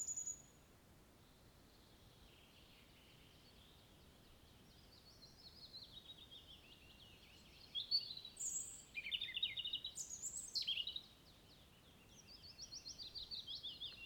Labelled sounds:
European Robin (Erithacus rubecula)
- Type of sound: song